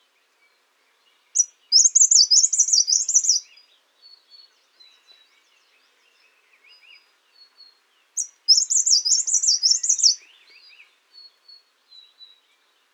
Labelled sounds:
Hartert's Leaf Warbler (Phylloscopus goodsoni)
- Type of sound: call, song
- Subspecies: goodsoni
- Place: Hu Ping Shan NNR, Hunan province, China
- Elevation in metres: 2070
- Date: 2017-06-03 10:30
- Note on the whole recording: Evergreen broadleaf woodland with moderate understorey. Normalised, 12dB HP 1kHz. Same individual as XC753882